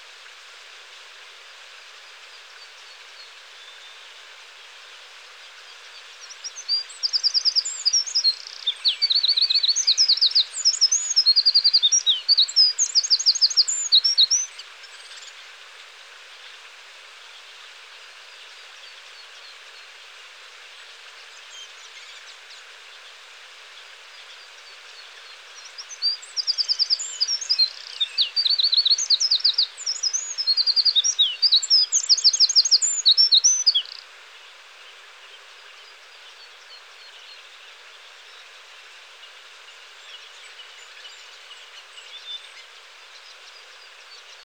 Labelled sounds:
Eurasian Wren (Troglodytes troglodytes)
- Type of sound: song